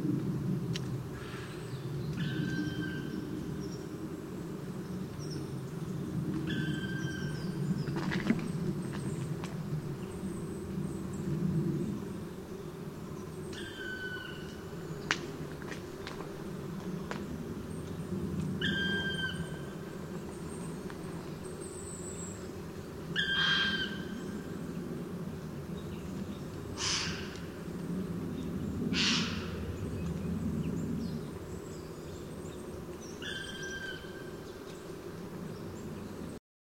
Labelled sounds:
Black Woodpecker (Dryocopus martius)
- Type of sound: song